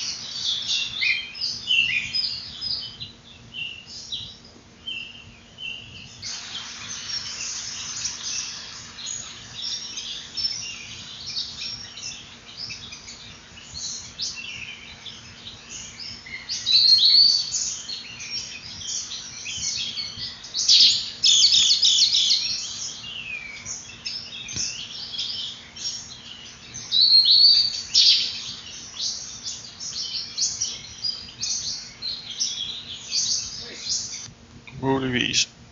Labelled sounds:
Grey-headed Canary-flycatcher (Culicicapa ceylonensis)
- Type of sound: song
- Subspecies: calochrysea
- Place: Namdapha, India
- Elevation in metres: 3200
- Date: 2003-01-15 10:00
- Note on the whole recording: It is a flock with Rufous-backed Sibia and a Beatiful Nuhatch + Fulvettas